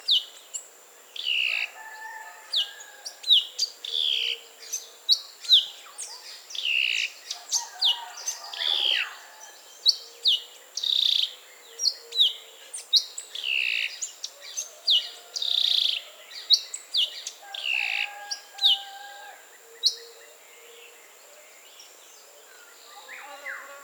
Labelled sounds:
Thick-billed Euphonia (Euphonia laniirostris)
- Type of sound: song
- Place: Mana Dulce, Cundinamarca, Colombia
- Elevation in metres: 380
- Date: 2020-05-03 09:30